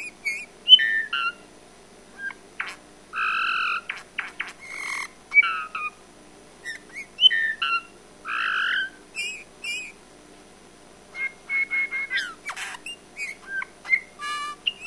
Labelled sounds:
Eurasian Bullfinch (Pyrrhula pyrrhula)